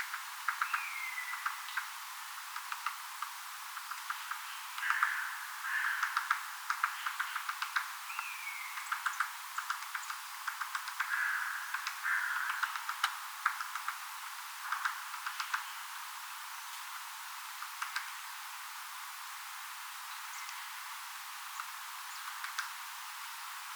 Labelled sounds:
Great Spotted Woodpecker (Dendrocopos major)
- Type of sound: drumming